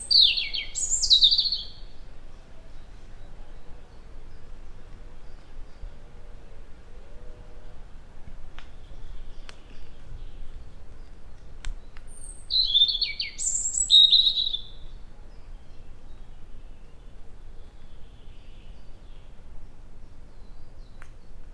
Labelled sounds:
European Robin (Erithacus rubecula)
- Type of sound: song